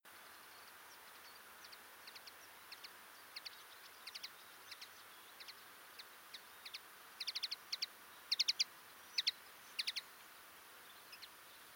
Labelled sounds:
Common Linnet (Linaria cannabina)
- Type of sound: call
- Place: Breskens, Telpost, Netherlands
- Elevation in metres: 10
- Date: 2020-05-07 7:31